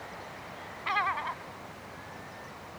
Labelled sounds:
European Herring Gull (Larus argentatus)
- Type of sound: flight call, nocturnal flight call
- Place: Ouessant, Finistère, Bretagne, France
- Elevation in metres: 30
- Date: 2020-08-16 01:00